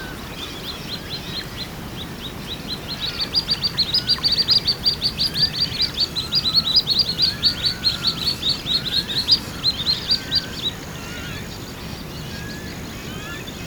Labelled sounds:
Little Grebe (Tachybaptus ruficollis)
- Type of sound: alarm call
- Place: Marjal dels Moros (Sagunt), Valencia, Comunidad Valenciana, Spain
- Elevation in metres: 0
- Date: 2020-06-23 07:19